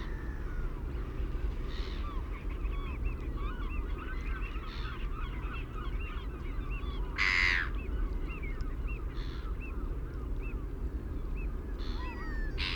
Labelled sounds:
Black-headed Gull (Chroicocephalus ridibundus)